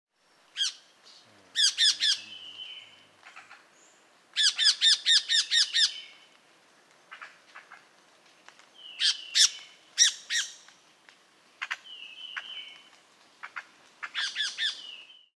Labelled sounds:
Carmiol's Tanager (Chlorothraupis carmioli)
- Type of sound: call
- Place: Cerro Azul area, Panama
- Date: 2015-02-23 7:00